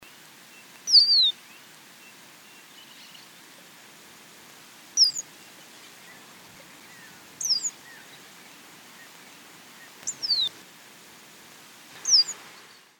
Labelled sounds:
Tawny-bellied Seedeater (Sporophila hypoxantha)
- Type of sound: call
- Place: Passo do Lontra, Pantanal de Miranda, MS, Brazil
- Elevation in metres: 90
- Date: 2000-01-14 18:27
- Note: Same place. Single male. Several cuts made in this recording to eliminate wind noise